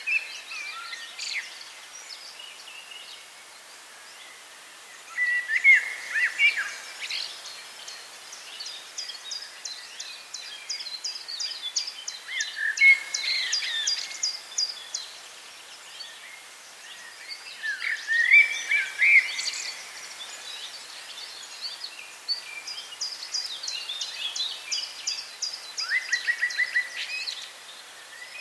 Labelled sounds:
Common Blackbird (Turdus merula)
- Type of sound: song